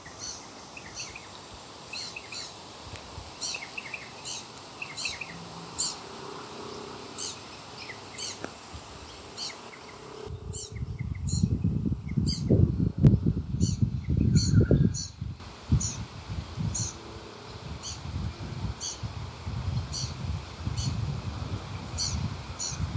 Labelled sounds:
Striated Pardalote (Pardalotus striatus)
- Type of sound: call
- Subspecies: melanocephalus
- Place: Aspley, Brisbane City, Queensland, Australia
- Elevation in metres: 30
- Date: 2020-09-19 09:39